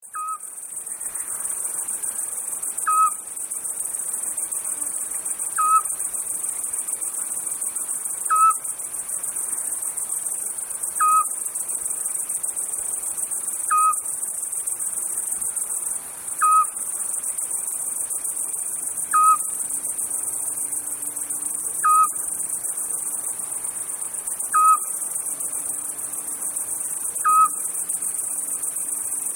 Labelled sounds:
Eurasian Scops Owl (Otus scops)
- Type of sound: song
- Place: Kozlarjeva gošča, Črna vas, Ljubljansko barje, Ljubljana, Slovenia
- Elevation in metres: 280
- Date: 2021-07-05 22:00